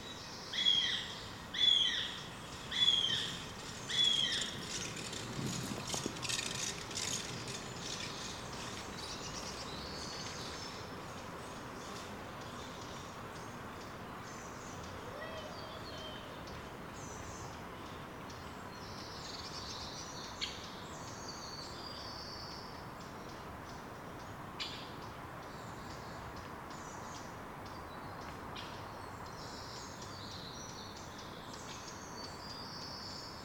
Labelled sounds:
Northern Goshawk (Accipiter gentilis)